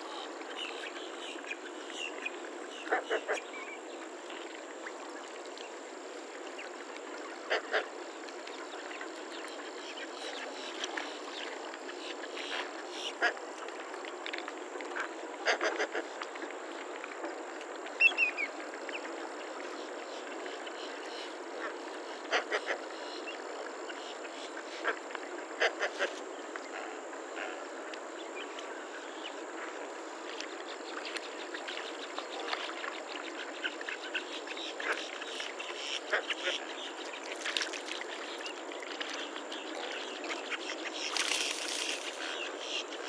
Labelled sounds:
Roseate Spoonbill (Platalea ajaja)
- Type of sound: call